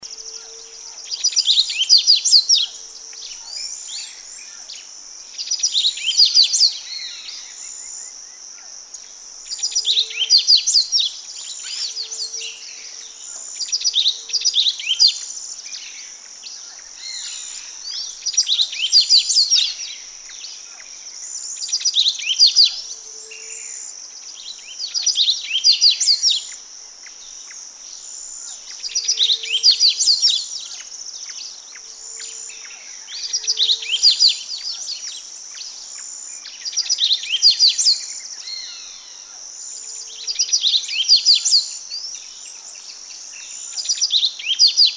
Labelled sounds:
Yellow-bellied Seedeater (Sporophila nigricollis)
- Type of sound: canto
- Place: Área 6 - Consultoria Terracal, Guadalupe-PI, Piauí, Brazil
- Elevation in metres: 155
- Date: 2015-03-18 06:05
- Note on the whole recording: remarks:Macho - mais espécies cantando ao fundo; habitat:Cerrado/Caatinga; recorder:Sony PCM-M10; microphone:Sennheiser ME-066; volume setting:5.; weather:Nublado